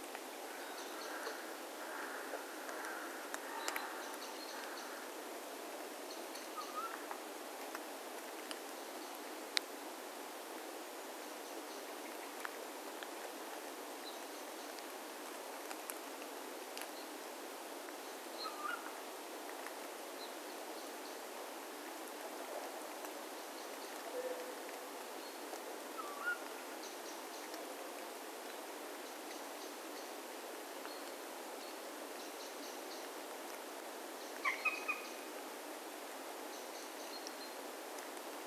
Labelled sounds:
Eurasian Jay (Garrulus glandarius)
- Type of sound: call